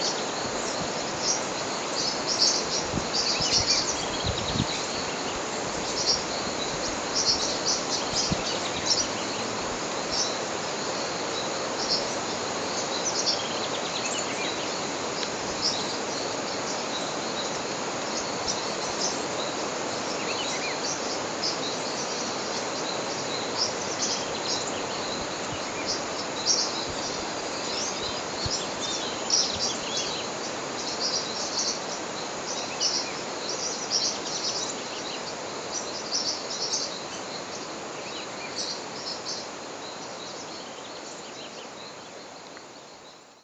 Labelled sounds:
Spectacled Parrotlet (Forpus conspicillatus)
- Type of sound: song